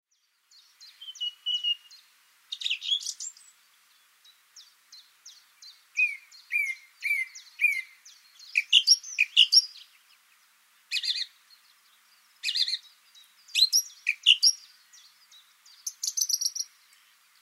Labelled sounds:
Song Thrush (Turdus philomelos)
- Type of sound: Song
- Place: Netherlands Buytenpark west, Zoetermeer, ZH, Netherlands
- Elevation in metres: 10
- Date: 2012-03-23 08:35